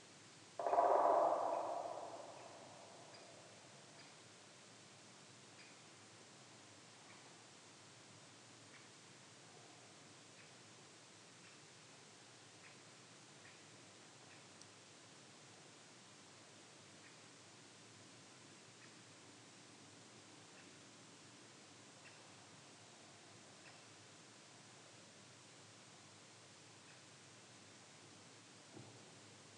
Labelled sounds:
Great Spotted Woodpecker (Dendrocopos major)
- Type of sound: drumming